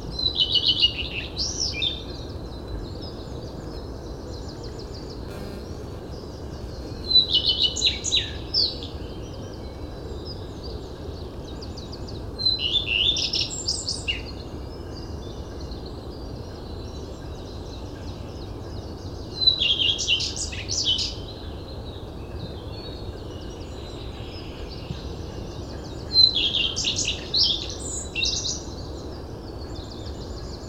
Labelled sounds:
Common Redstart (Phoenicurus phoenicurus)
- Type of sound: song